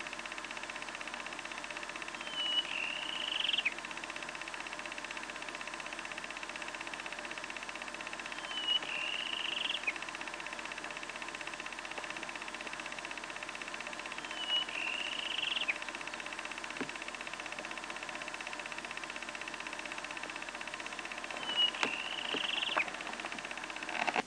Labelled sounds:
African Rock Pipit (Anthus crenatus)
- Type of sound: song